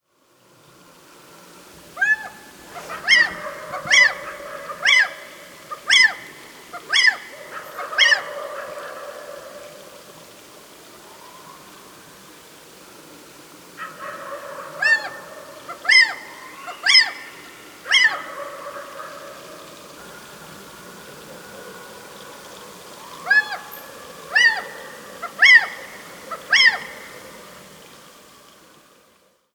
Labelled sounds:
Little Owl (Athene noctua)
- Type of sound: alarm call
- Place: Avesa, Verona, Veneto, Italy
- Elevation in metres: 100
- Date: 2013-04-12 20:30